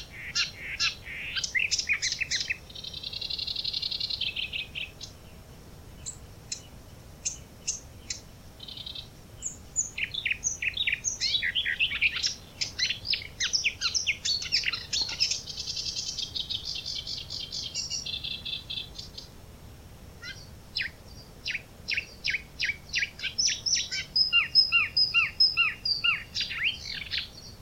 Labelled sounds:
Marsh Warbler (Acrocephalus palustris)
- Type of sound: song